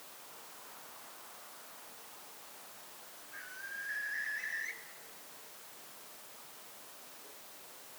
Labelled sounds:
Western Barn Owl (Tyto alba)
- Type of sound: call, flight call, nocturnal flight call
- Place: Arles, Bouches-du-Rhône, Provence-Alpes-Côte d'Azur, France
- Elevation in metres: 10
- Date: 2020-11-01 21:28